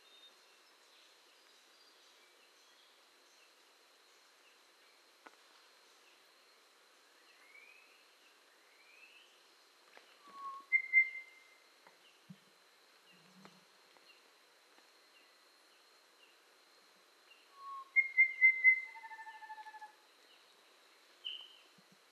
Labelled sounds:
Rufous-and-white Wren (Thryophilus rufalbus)
- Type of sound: song